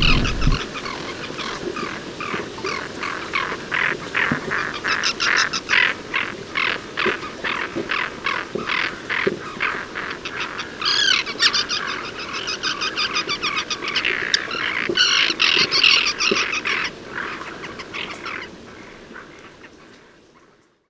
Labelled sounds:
Common Tern (Sterna hirundo)
- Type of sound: call